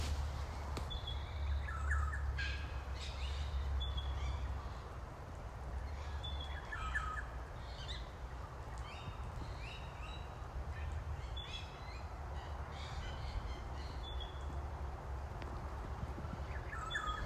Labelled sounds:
Olive-backed Oriole (Oriolus sagittatus)
- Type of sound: song
- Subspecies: sagittatus
- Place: Candlebark Park (near Templestowe), Manningham City, Victoria, Australia
- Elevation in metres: 30
- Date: 2020-08-10 09:00
- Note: Opportunistic iPhone recording